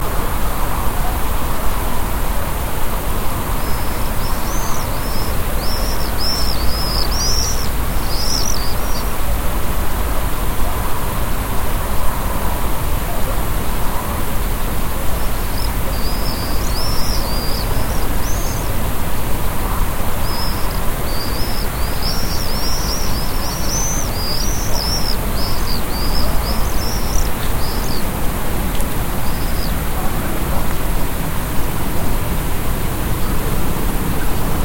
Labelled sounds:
Common Swift (Apus apus)
- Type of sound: song
- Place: Selva, Levico Terme, Trentino, Italy
- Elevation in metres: 600
- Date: 2011-07-18 21:30
- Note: large flock flying overhead